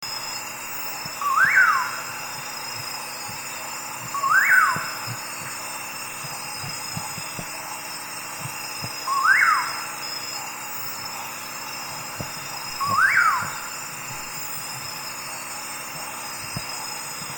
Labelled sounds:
Pauraque (Nyctidromus albicollis)
- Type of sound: song
- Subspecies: albicollis
- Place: Purus River, Boca do Acre, State of Amazonas, Brazil
- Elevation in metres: 150
- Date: 2017-06-26 04:00
- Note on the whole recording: FCF02176 - Fonoteca Casa da Floresta